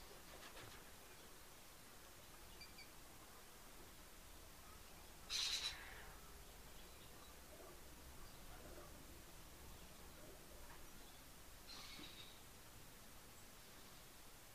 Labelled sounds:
Lesser Kestrel (Falco naumanni)